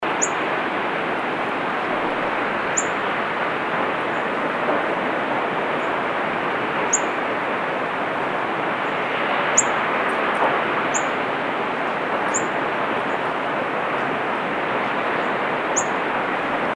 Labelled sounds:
Ashy-throated Warbler (Phylloscopus maculipennis)
- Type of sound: call
- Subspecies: maculipennis
- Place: Tingtibi, Zhemgang, Bhutan
- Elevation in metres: 850
- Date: 2012-11-13 10:00